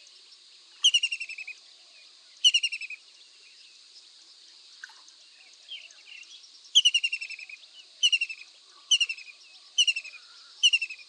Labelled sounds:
White-throated Kingfisher (Halcyon smyrnensis)
- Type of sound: call